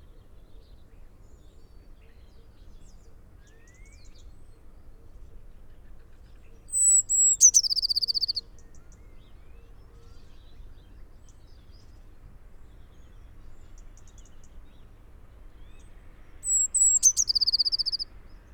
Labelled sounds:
Eurasian Blue Tit (Cyanistes caeruleus)